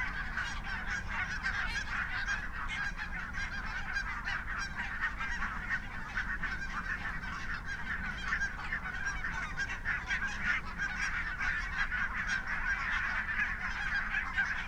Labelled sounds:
Barnacle Goose (Branta leucopsis)